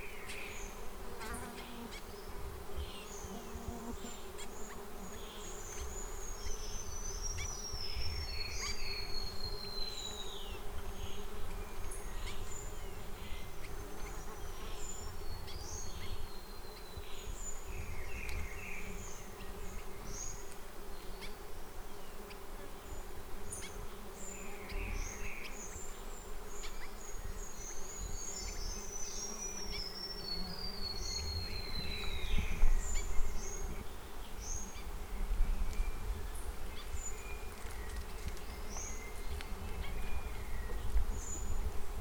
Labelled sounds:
Blue-naped Chlorophonia (Chlorophonia cyanea)
- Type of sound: song